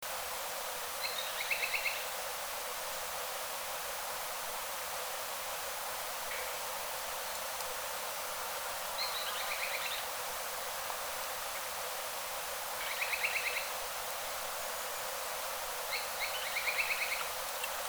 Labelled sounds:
Brown-rumped Foliage-gleaner (Automolus melanopezus)
- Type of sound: song
- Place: Purus River, Boca do Acre, State of Amazonas, Brazil
- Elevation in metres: 150
- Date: 2016-05-24 06:30
- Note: FCF01648 - Fonoteca Casa da Floresta